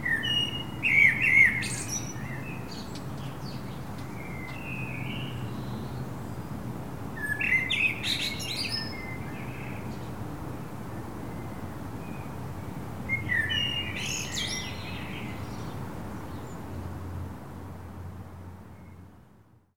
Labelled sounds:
Common Blackbird (Turdus merula)
- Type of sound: song